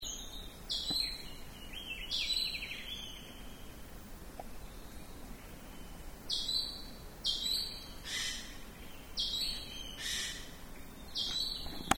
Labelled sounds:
Hair-crested Drongo (Dicrurus hottentottus)
- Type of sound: call
- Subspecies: leucops
- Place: Sulawesi: nr Molino, Lompobattang Mts, Indonesia
- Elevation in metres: 1200
- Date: 2011-08-27 08:30
- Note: bird seen and had a white eye - seems higher than normal for this species